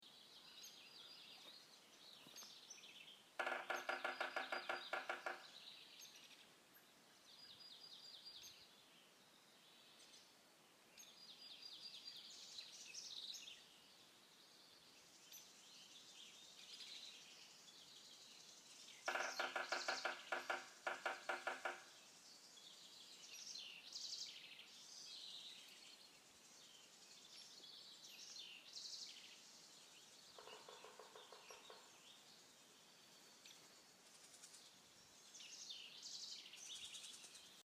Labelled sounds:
Red-naped Sapsucker (Sphyrapicus nuchalis)
- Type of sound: call
- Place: Columbine Campground vicinity, Nye County, Nevada, United States
- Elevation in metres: 2600
- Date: 2015-07-06 07:00
- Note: This bird was flying around a grove of fairly widely spaced Aspens where its nest was located. At the end of the recording you can hear another bird in the near distance counter-drumming with it. It seemed their territories were fairly closely spaced. Various territory boundary interactions were observed prior to this drumming display